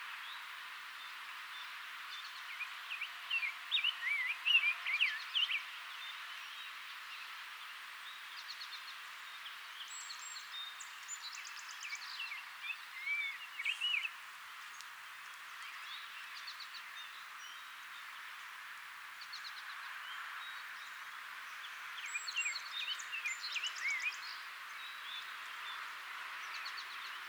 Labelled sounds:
Rose-breasted Grosbeak (Pheucticus ludovicianus)
- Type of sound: song